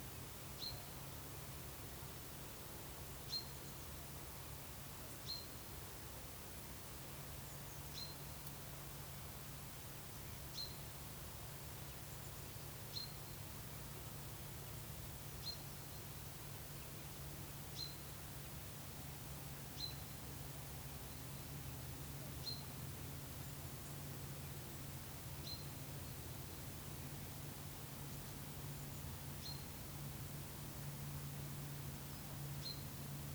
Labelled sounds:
Common Chaffinch (Fringilla coelebs)
- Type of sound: call
- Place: Suedsee, Laupheim, Biberach, Tübingen, Baden-Württemberg, Germany
- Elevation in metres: 500
- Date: 2023-09-09 10:00